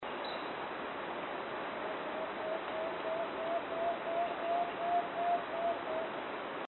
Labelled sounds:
Plain-backed Antpitta (Grallaria haplonota)
- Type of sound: song
- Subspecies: parambae
- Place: Pava Negra Nature Reserve - Florencia, Caquetá., Colombia
- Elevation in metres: 1400
- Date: 2021-01-25 15:30